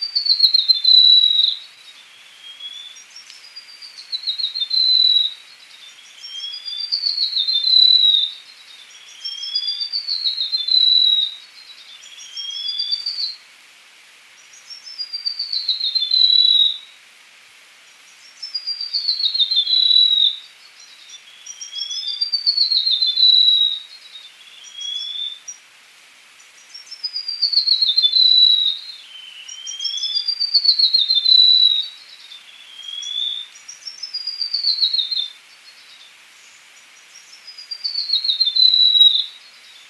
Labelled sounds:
Russet-crowned Warbler (Myiothlypis coronata)
- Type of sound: song